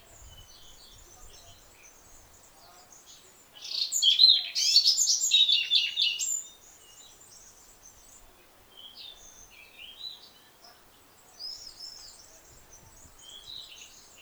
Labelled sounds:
Common Redstart (Phoenicurus phoenicurus)
- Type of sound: song